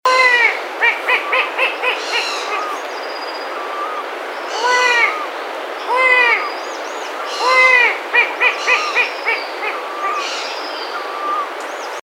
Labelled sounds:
Cabot's Tragopan (Tragopan caboti)
- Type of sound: call
- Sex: male
- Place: Emei Feng, Fujian, China
- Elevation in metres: 1200
- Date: 2014-05-14 07:08